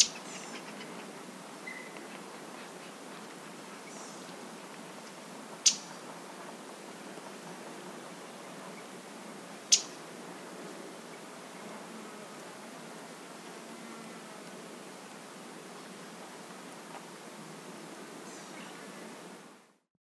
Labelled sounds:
Orange-breasted Bunting (Passerina leclancherii)
- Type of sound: call